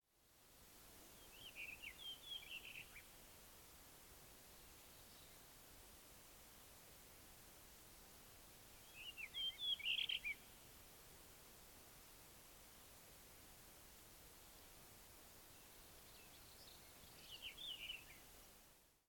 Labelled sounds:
Blue Rock Thrush (Monticola solitarius)
- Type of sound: song
- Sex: male
- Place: Baix Camp (near Calafat), Tarragona, Catalonia, Spain
- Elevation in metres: 300
- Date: 2022-05-04 10:00
- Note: Migrating birds in a flock